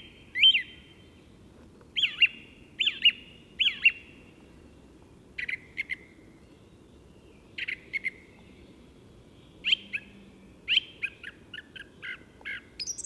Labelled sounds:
Song Thrush (Turdus philomelos)
- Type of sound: song